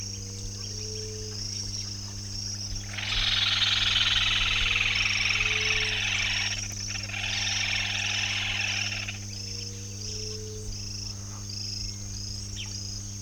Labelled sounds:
White-throated Crake (Laterallus albigularis)
- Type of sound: song
- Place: La Ye de la Laguna, near Bilsa (300 m asl), Ecuador
- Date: 2002-10-06 06:05
- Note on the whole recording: Distance to mike: 25 m. Response to playback. Bird approached on playback. Recording (but not sound of interest) edited. second two cuts in response to playback. Habitat: Evergreen lowland forest, Terra firme forest. Ref: EC04A286